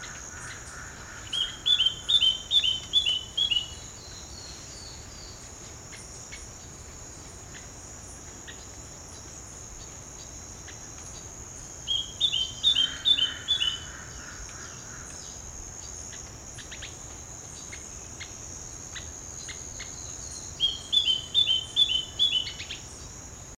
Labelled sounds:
Willis's Antbird (Cercomacroides laeta)
- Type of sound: song